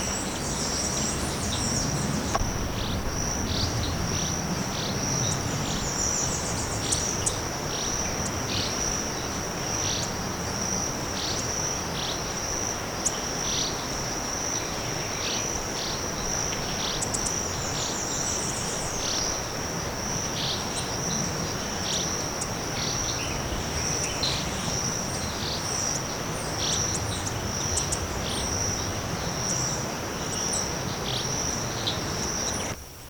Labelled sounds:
Red-necked Tanager (Tangara cyanocephala)
- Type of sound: call